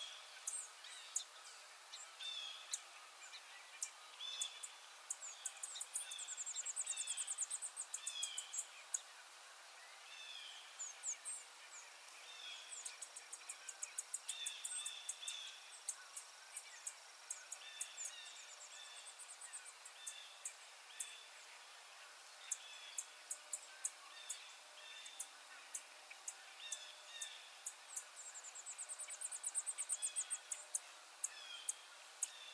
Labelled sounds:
Field Sparrow (Spizella pusilla)
- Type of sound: call